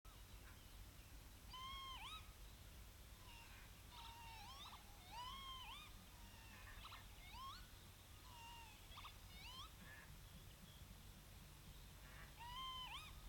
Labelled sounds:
Northern Lapwing (Vanellus vanellus)
- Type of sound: flight call, nocturnal flight call
- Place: Angarnsjöängen, Vallentuna Municipality, Stockholms län, Sweden
- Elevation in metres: 10
- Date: 2020-05-03 03:30